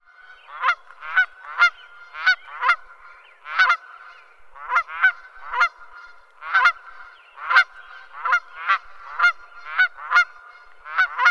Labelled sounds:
Canada Goose (Branta canadensis)
- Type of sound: honking
- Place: Pacific Creek, Grand Teton NP, Wyoming, United States
- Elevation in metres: 2077
- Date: 2008-06-08 06:47
- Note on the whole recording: Two noisy Canada Geese flew into a nearby meadow and kept up this honking for several minutes before flying off again